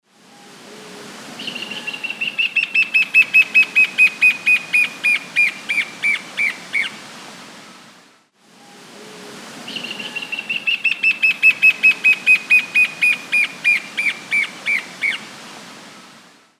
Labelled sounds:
Pacific Hornero (Furnarius cinnamomeus)
- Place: La Victoria (near Simoras), Macara, Loja, Ecuador
- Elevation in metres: 550
- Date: 2021-10-22 07:00